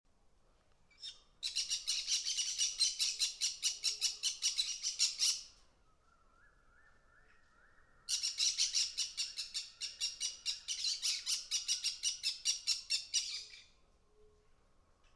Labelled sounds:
Green-cheeked Parakeet (Pyrrhura molinae)
- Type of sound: call
- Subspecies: restricta
- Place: Refugio Los Volcanes, Santa Cruz, Bolivia
- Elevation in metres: 1100
- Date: 2016-09-07 07:00
- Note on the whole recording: Perched calls from a small flock feeding in a low tree